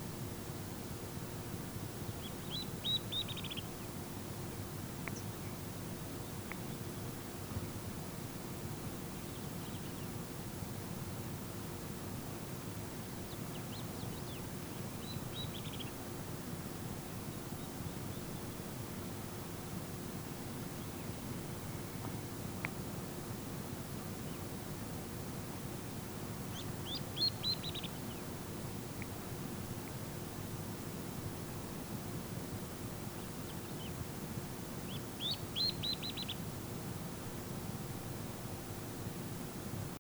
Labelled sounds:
Line-cheeked Spinetail (Cranioleuca antisiensis)
- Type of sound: song